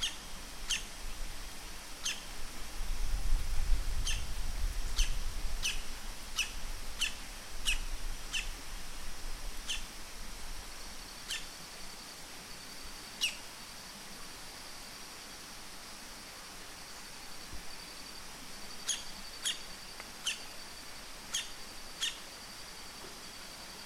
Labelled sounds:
Campo Flicker (Colaptes campestris)
- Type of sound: call